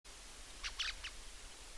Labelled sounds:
Ring Ouzel (Turdus torquatus)
- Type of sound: call
- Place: campos de hernán perea, sierra de segura, jaén, andalucía, Spain
- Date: 2016-10-30